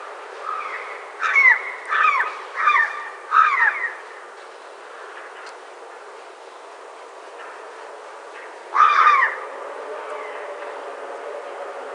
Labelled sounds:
Rook (Corvus frugilegus)
- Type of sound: call
- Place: Augsburg, Vogelmauer 13, Germany
- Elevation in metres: 480
- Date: 2016-01-16 08:00
- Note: "call in flight" -- in city-habitat; on my balcony...to neighbors-gardens -- sound was trapped